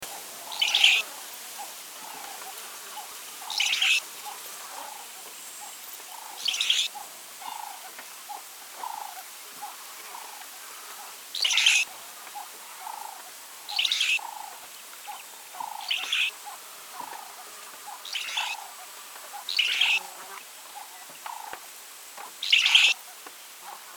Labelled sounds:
Long-tailed Fiscal (Lanius cabanisi)
- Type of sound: call
- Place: Tarangire National Park, Tanzania
- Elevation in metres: 1200
- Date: 2017-10-30 09:46